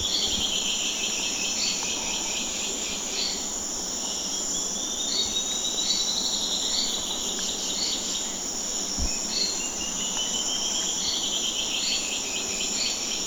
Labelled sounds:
Band-tailed Antbird (Hypocnemoides maculicauda)
- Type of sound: song